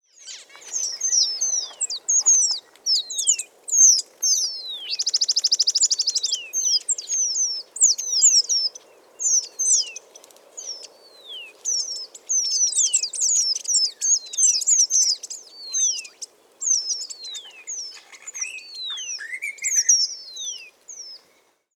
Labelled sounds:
Chestnut-rumped Thornbill (Acanthiza uropygialis)
- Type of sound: call
- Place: Paroo Darling National Park, New South Wales, Australia
- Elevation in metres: 120
- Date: 2021-10-02 09:00